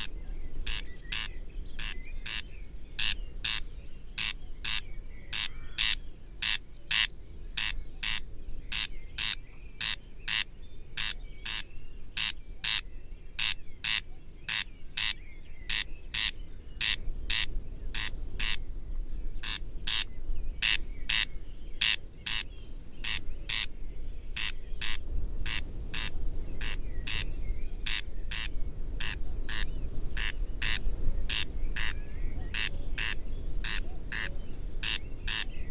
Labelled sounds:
Corn Crake (Crex crex)
- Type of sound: song